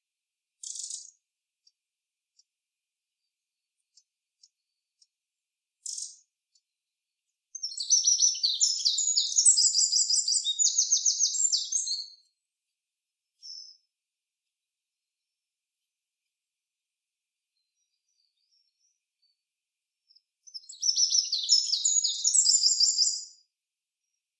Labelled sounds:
Eurasian Wren (Troglodytes troglodytes)